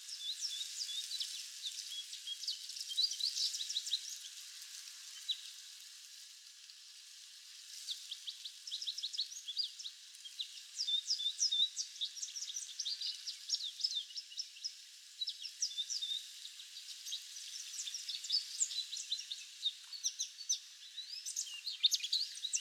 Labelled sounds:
American Goldfinch (Spinus tristis)
- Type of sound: song